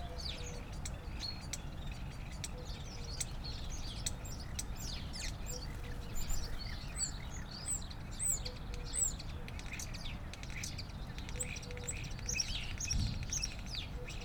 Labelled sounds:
Common Starling (Sturnus vulgaris)